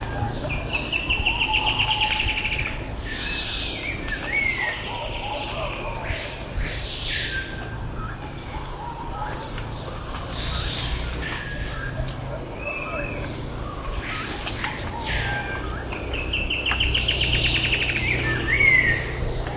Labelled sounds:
Pygmy Antwren (Myrmotherula brachyura)
- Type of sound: song
- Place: Rio Grande forest reserve, Bolívar, Venezuela
- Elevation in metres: 160
- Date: 2015-02-06 08:30